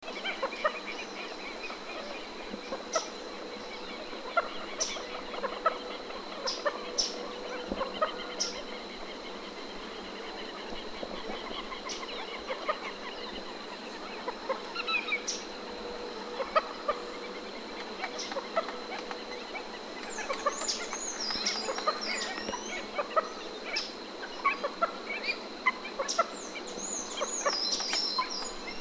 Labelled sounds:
White-backed Stilt (Himantopus melanurus)
- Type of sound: song
- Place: Conchas, Conchas, São Paulo, Brazil
- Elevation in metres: 500
- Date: 2016-12-16 06:00
- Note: FCF01860 - Fonoteca Casa da Floresta